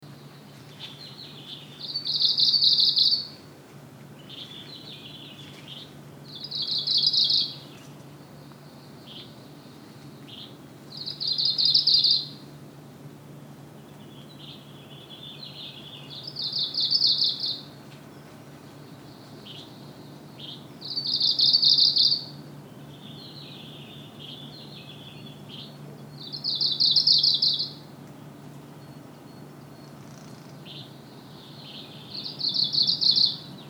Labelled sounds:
Japanese Leaf Warbler (Phylloscopus xanthodryas)
- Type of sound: song
- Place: Mt Fuji, near Fifth Station, Yamanashi Prefecture, Japan
- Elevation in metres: 2300
- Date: 2013-06-27 08:45
- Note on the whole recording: Same bird as on XC150166, XC150167